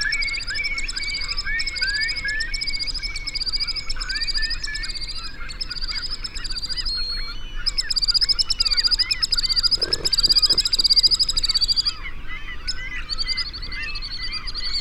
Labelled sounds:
Common Sandpiper (Actitis hypoleucos)